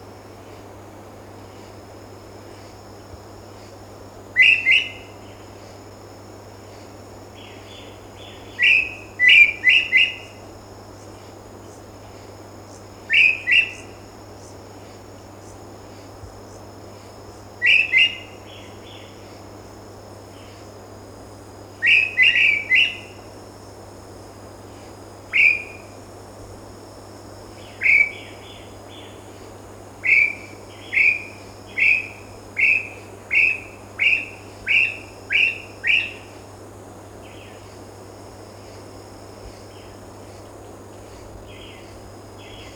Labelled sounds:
Brown Tinamou (Crypturellus obsoletus)
- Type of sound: call